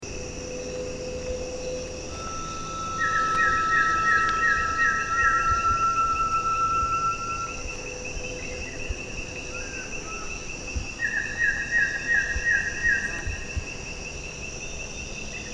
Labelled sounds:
Brazilian Tinamou (Crypturellus strigulosus)
- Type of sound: song
- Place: Rio Branco, Acre, Brazil
- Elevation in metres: 170
- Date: 2013-10-10 08:00